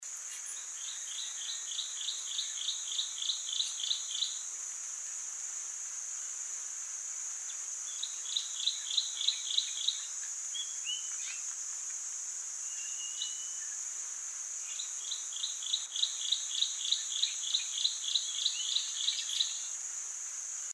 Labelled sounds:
Buff-throated Apalis (Apalis rufogularis)
- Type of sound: song
- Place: Kirimia, Semuliki National Park, Bundibugyo, Western Region, Uganda
- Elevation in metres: 700
- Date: 2015-03-07 09:58